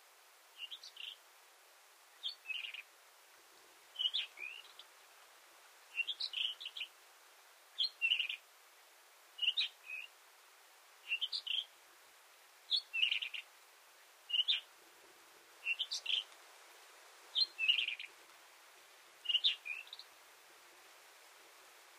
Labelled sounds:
Rufous-tailed Scrub Robin (Cercotrichas galactotes)
- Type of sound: song